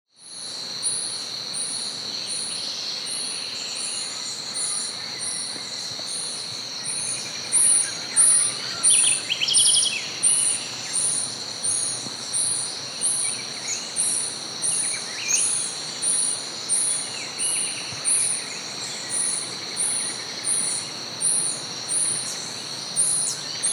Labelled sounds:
Blue-chinned Sapphire (Chlorestes notata)
- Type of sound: song
- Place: Asa Wright Nature Centre, Trinidad & Tobago
- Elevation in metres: 280
- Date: 2019-02-19 06:30
- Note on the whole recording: Natural song from an unseen bird perched in understory along driveway to lodge